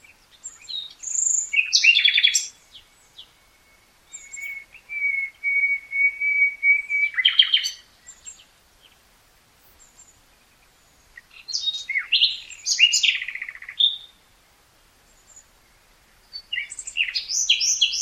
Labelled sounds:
Common Nightingale (Luscinia megarhynchos)
- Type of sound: song